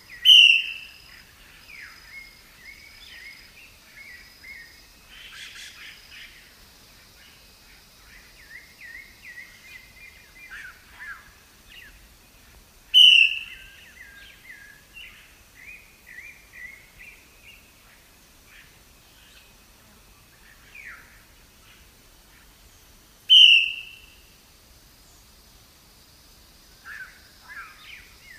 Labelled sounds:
Brown Tinamou (Crypturellus obsoletus)
- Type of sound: call